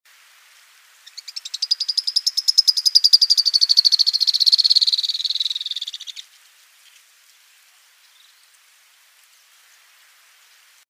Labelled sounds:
Pale-tailed Canastero (Asthenes huancavelicae)
- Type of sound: song
- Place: Pueblo Libre, Peru
- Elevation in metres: 2400
- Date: 2011-01-12